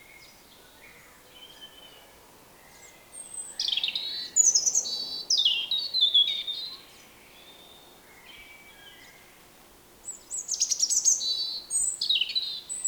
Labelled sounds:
European Robin (Erithacus rubecula)
- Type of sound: song